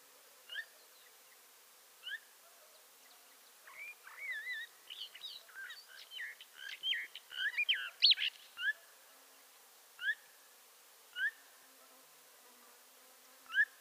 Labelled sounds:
Grey Thrasher (Toxostoma cinereum)
- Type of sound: song